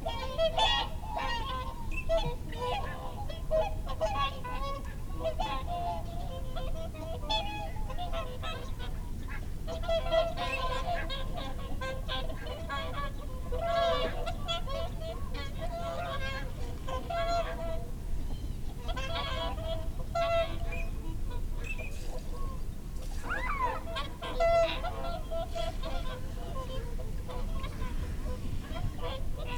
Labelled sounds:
Whooper Swan (Cygnus cygnus)